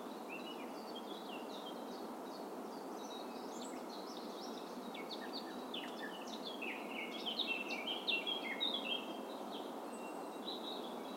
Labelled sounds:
Eurasian Blackcap (Sylvia atricapilla)
- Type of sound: song